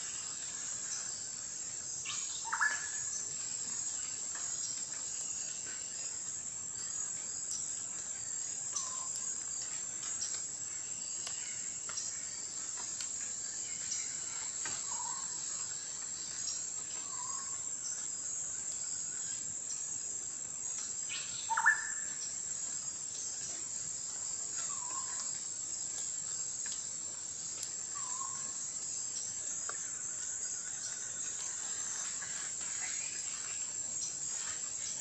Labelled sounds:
Black-bellied Wren (Pheugopedius fasciatoventris)
- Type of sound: song
- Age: adult, juvenile
- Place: Pipeline Road, Soberania National Park, Panama
- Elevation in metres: 70
- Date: 2020-07-11 07:37
- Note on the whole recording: Little chip notes were from three young Black-bellied Wrens that were foraging with one of their parents, who was singing. Background has some creek noise and little cracks from dripping rain on leaves